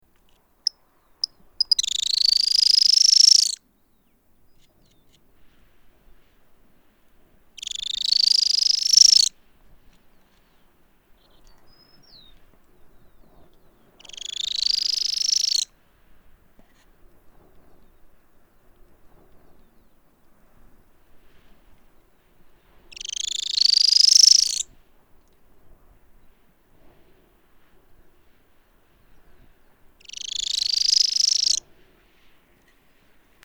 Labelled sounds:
Austral Canastero (Asthenes anthoides)
- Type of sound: song
- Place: Posesion Road near Monte Aymond, XII Region, Chile
- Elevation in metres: 60
- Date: 2011-10-27 11:30